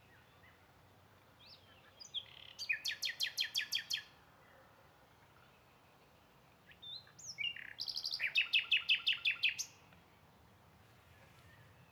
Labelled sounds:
Common Nightingale (Luscinia megarhynchos)
- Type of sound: song